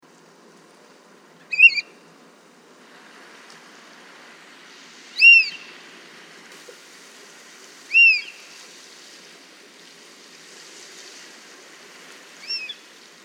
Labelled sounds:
American Oystercatcher (Haematopus palliatus)
- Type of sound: call
- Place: Kittery (near Rye), Rockingham County, New Hampshire, United States
- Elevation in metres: 10
- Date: 2019-05-19 10:30